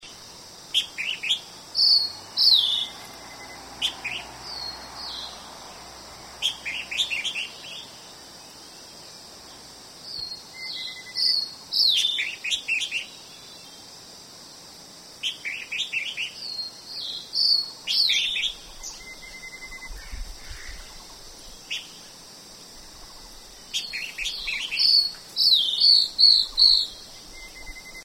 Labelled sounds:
Collared Finchbill (Spizixos semitorques)
- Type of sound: song
- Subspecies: cinereicapillus
- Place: Taiwan Fanlu Township, Chiayi County, Taiwan
- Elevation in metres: 1200
- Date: 2012-06-26 06:44